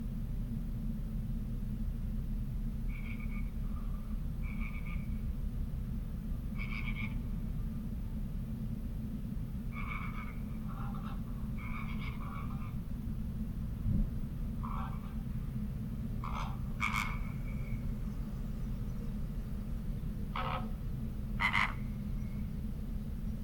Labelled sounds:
Greater Flamingo (Phoenicopterus roseus)
- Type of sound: nocturnal flight call
- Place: Campo de Gibraltar (near Tarifa), Cádiz, Andalucía, Spain
- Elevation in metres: 20
- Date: 2020-01-10 02:30
- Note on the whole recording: In active migration across the Strait of Gibraltar